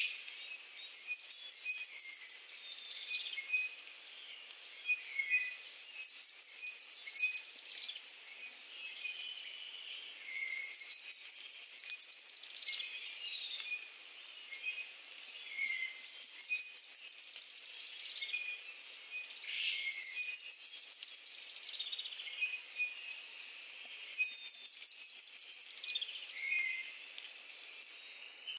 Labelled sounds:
Red-faced Spinetail (Cranioleuca erythrops)
- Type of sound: song